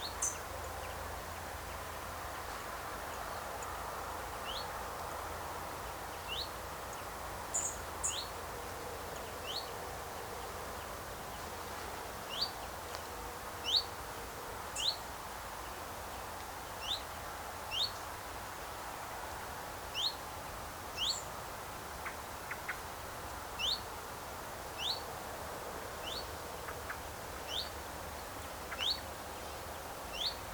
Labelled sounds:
Common Chiffchaff (Phylloscopus collybita)
- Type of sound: call